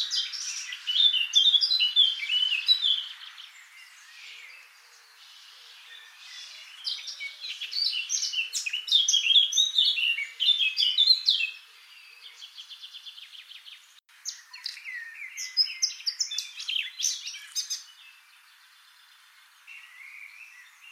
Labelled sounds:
Eurasian Blackcap (Sylvia atricapilla)
- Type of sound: song